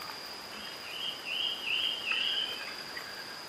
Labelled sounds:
Ashy-headed Greenlet (Hylophilus pectoralis)
- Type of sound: song
- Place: Taquaral de Goiás, Taquaral de Goiás, Goiás, Brazil
- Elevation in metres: 750
- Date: 2021-12-17 7:15